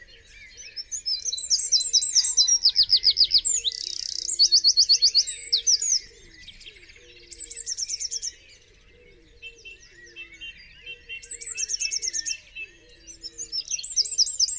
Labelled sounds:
Eurasian Wren (Troglodytes troglodytes)
- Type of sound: song
- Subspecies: troglodytes
- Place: Ryedale District (near Helperthorpe), North Yorkshire, England, United Kingdom
- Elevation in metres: 80
- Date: 2019-03-30 05:08
- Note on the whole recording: Wren song ... not filtered ... lavalier mics clipped to twigs ... background noise